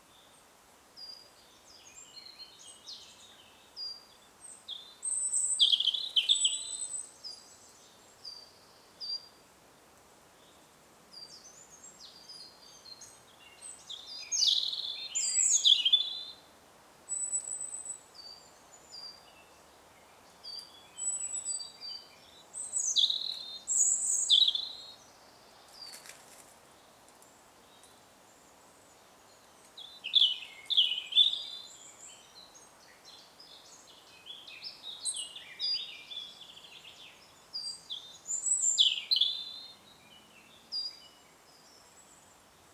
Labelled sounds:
European Robin (Erithacus rubecula)
- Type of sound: song